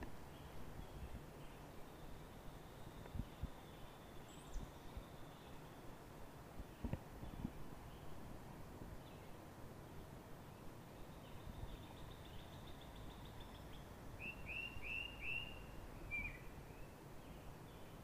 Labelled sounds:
Tufted Titmouse (Baeolophus bicolor)
- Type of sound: call